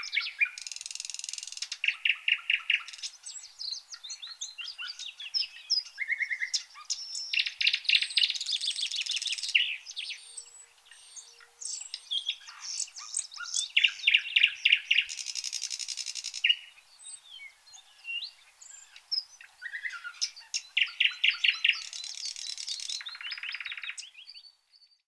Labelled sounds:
Thrush Nightingale (Luscinia luscinia)
- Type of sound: song